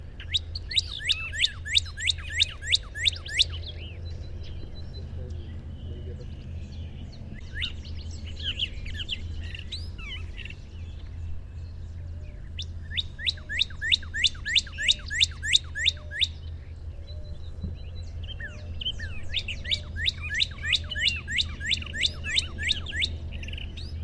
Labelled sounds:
Pyrrhuloxia (Cardinalis sinuatus)
- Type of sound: song
- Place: General Bravo, Nuevo León, Mexico
- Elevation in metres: 260
- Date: 2017-04-10 08:00